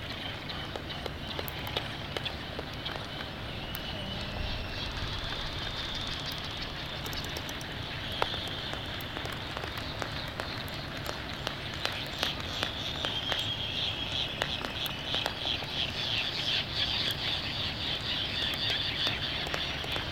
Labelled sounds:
Laysan Albatross (Phoebastria immutabilis)